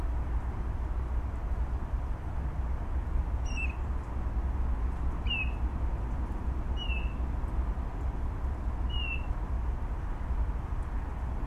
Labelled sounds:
European Golden Plover (Pluvialis apricaria)
- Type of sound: nocturnal flight call
- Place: Jarrow, County Durham, Great Britain, United Kingdom
- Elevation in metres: 30
- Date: 2020-12-07 07:07